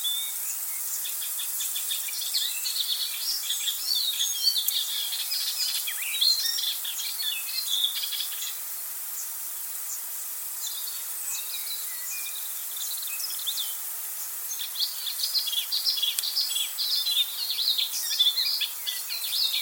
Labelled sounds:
Melodious Warbler (Hippolais polyglotta)
- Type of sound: song